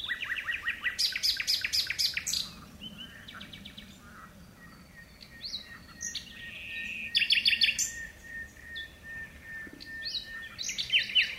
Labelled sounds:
Common Nightingale (Luscinia megarhynchos)
- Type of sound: call